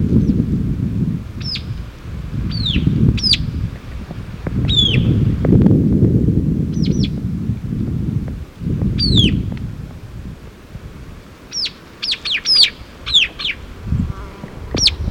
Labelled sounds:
White-capped Tanager (Sericossypha albocristata)